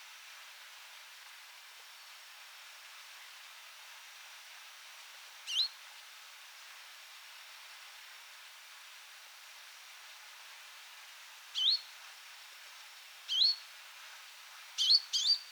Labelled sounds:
Common Rosefinch (Carpodacus erythrinus)
- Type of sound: call